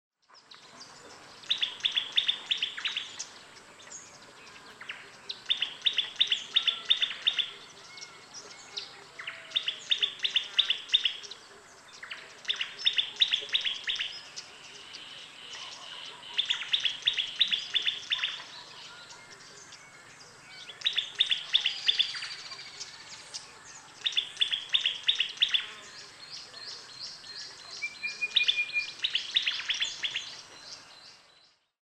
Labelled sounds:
Grey-backed Camaroptera (Camaroptera brevicaudata)
- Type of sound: song
- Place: Okavango river area, Rundu, Namibia
- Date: 2016-11-17 7:30